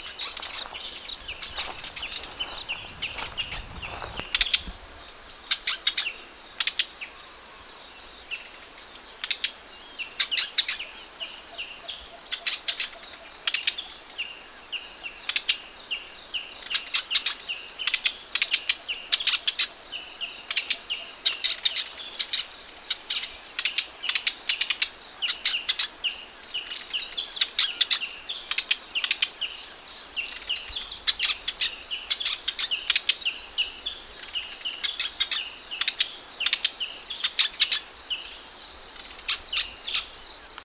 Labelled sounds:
Malagasy Brush Warbler (Nesillas typica)
- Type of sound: call